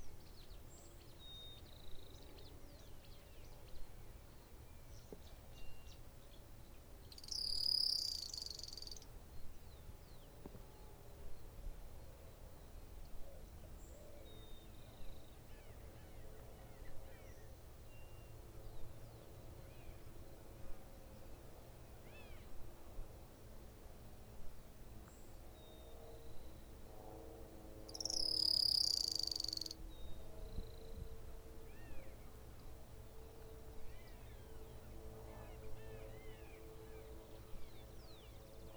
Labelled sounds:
Short-billed Canastero (Asthenes baeri)
- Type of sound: song